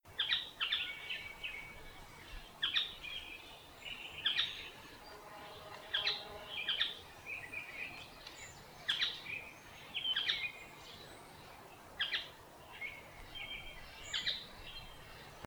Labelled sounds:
Grey Silky-flycatcher (Ptiliogonys cinereus)
- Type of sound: call
- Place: El Astillero, Reserva Comunal, San Bartolomé Milpas Altas, Sacatepequez, Guatemala
- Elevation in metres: 2300
- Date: 2013-04-19 08:00
- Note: Pine-oak forest, semi degraded